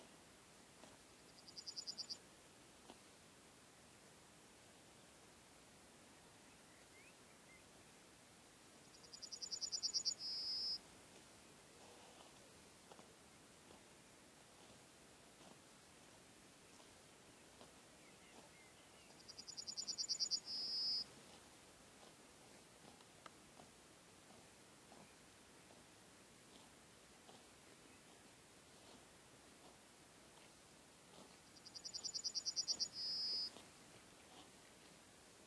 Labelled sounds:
Yellowhammer (Emberiza citrinella)
- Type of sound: song
- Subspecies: caliginosa
- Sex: male
- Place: Skitham, Fylde, Lancashire, England, United Kingdom
- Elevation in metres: 10
- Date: 2015-06-29 12:00